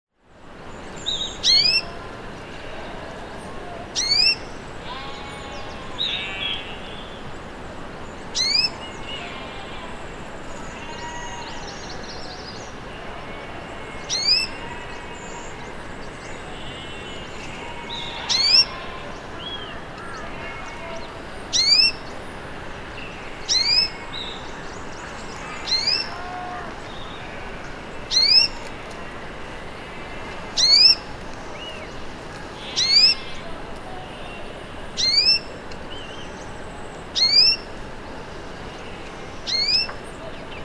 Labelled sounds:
Pink-browed Rosefinch (Carpodacus rodochroa)
- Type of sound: call
- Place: Lokat Bangus (Little Bangus Valley), Jammu and Kashmir, India
- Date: 2019-06-27 15:38